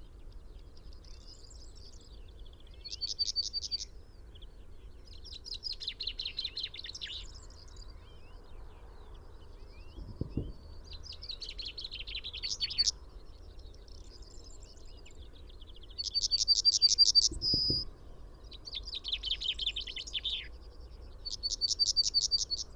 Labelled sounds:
Yellowhammer (Emberiza citrinella)
- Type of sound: song